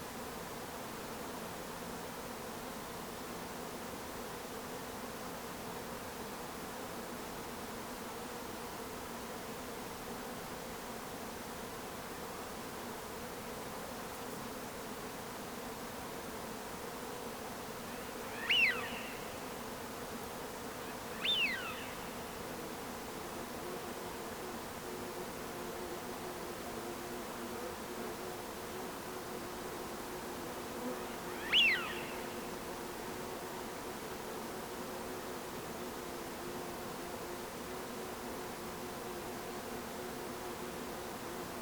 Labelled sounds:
Eurasian Wigeon (Mareca penelope)
- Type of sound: song